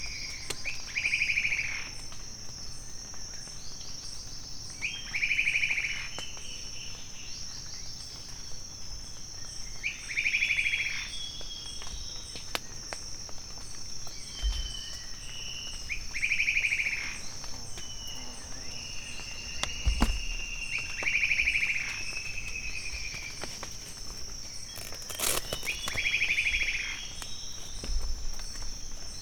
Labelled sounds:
Brown-rumped Foliage-gleaner (Automolus melanopezus)
- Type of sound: song
- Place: CICRA, Madre de Dios, PE, Bolivia
- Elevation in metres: 350
- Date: 2006-08-12 06:15
- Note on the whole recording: Habitat: Bamboo. Weather: Clear, warm. Perch height: ?m. Distance to observer: ?m. Id-ed by: Voice. Sex of main vocalizer: ?. Number vocalizing: 1